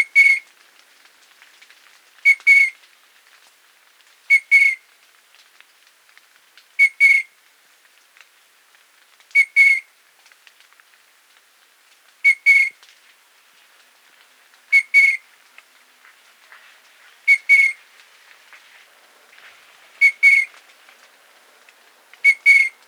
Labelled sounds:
Equatorial Antpitta (Grallaria saturata)
- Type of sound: song